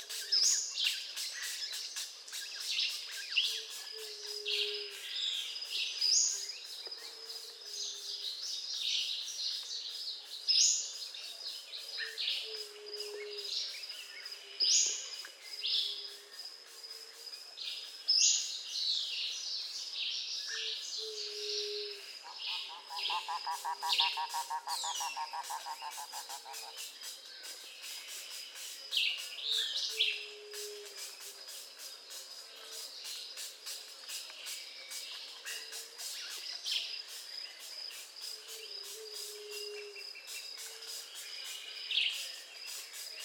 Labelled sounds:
Mangrove Cuckoo (Coccyzus minor)
- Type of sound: call